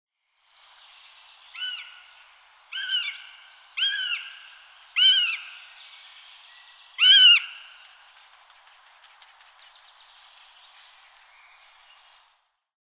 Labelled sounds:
Northern Goshawk (Accipiter gentilis)
- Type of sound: begging call, flight call
- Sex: female
- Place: Utrata, Middle Vistula River, Poland
- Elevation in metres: 80
- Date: 2019-04-05 17:00